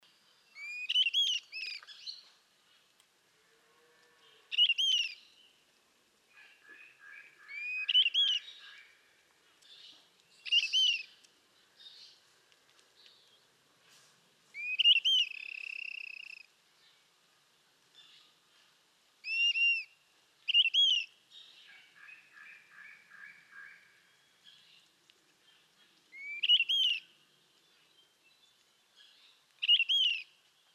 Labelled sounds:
Dusky-capped Flycatcher (Myiarchus tuberculifer)
- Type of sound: song, vesper song
- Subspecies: olivascens
- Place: Rancho Santa Barbara, Sonora, Mexico
- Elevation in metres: 1200
- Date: 2018-05-10 19:06